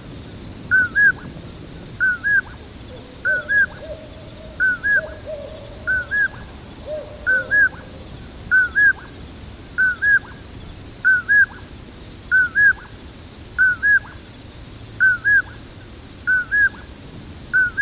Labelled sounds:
Common Poorwill (Phalaenoptilus nuttallii)
- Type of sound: song